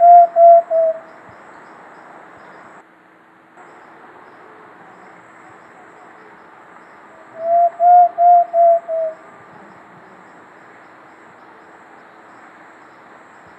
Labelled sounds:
Thrush-like Antpitta (Myrmothera campanisona)